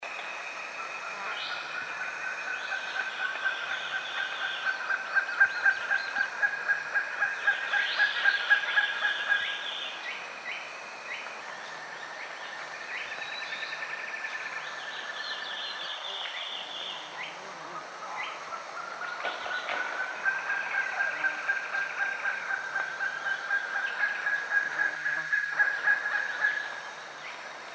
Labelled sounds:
Grey-headed Kite (Leptodon cayanensis)
- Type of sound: song
- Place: Parque Estadual Chandless, Santa Rosa do Purus, Acre, Brazil
- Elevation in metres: 250
- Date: 2008-08-04 11:11
- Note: DCB 624-14l